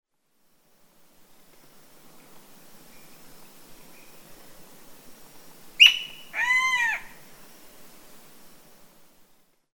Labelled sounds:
Squirrel Cuckoo (Piaya cayana)
- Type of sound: song
- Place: Yacutinga Lodge, Andresito, Misiones, Argentina
- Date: 2005-08-14